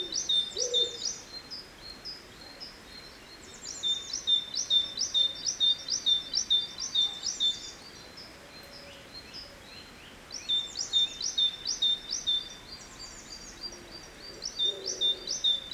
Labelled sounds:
Common Wood Pigeon (Columba palumbus)
- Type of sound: song